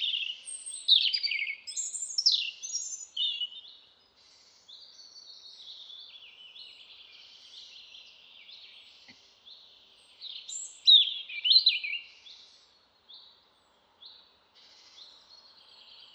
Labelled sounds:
European Robin (Erithacus rubecula)
- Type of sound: song